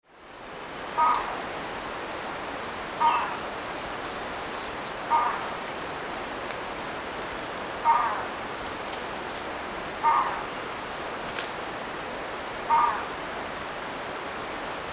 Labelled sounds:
Keel-billed Motmot (Electron carinatum)
- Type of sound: call
- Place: Cusuco National Park, Honduras
- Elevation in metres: 1234
- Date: 2015-08-02 14:00